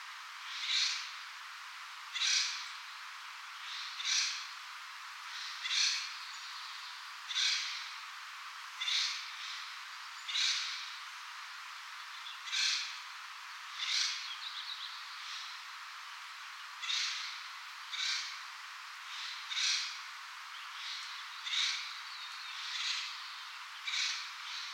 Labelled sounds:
Acorn Woodpecker (Melanerpes formicivorus)
- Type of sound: call
- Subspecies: formicivorus
- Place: San Simon, Cochise County, Arizona, United States
- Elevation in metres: 1600
- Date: 2019-08-17 05:55